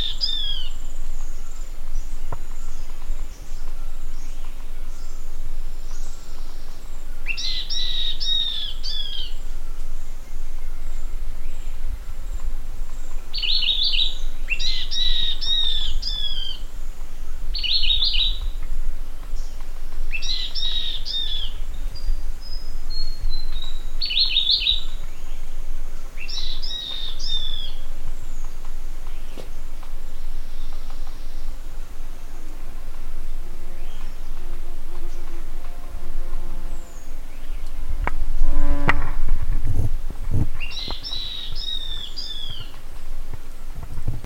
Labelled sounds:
Rufous-throated Wren-Babbler (Spelaeornis caudatus)